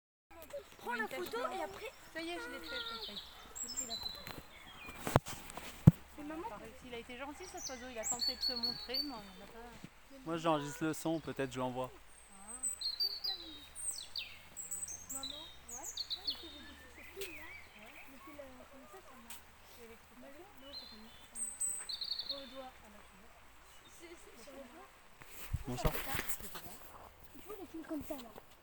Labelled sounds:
European Robin (Erithacus rubecula)
- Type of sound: song
- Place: Francheville, Rhône, Auvergne-Rhône-Alpes, France
- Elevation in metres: 220
- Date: 2020-04-20 19:00
- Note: Need help to identify thé bord thanks you